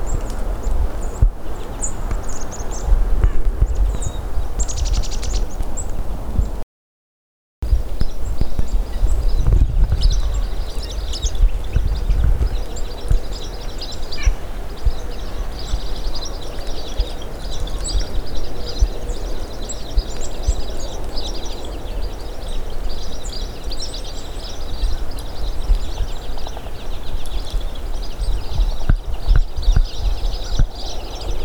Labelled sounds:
American Tree Sparrow (Spizelloides arborea)